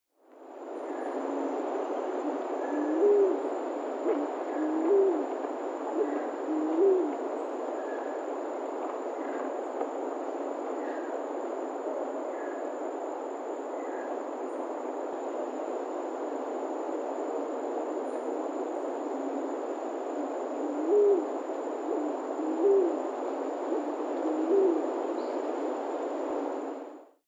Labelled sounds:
Scaled Pigeon (Patagioenas speciosa)
- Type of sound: song
- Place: Morro de Calzada, San Martín, Peru
- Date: 2008-01-03 16:40
- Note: ID certainty 100%. (Archiv. tape 525 side A track 139 seq. A)